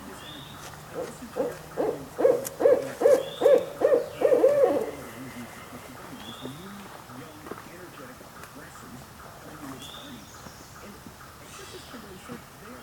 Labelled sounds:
Barred Owl (Strix varia)
- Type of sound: call
- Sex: female, male
- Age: adult
- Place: Wyalusing (near Prairie du Chien), Crawford County, Wisconsin, United States
- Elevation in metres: 340
- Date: 2020-08-06 10:30